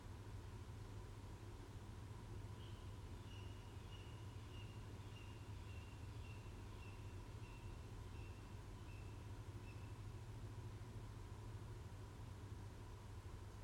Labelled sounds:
Tawny Owl (Strix aluco)
- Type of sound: call
- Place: Edsgatan, Karlstad, Värmlands län, Sweden
- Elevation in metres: 60
- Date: 2020-10-05 03:00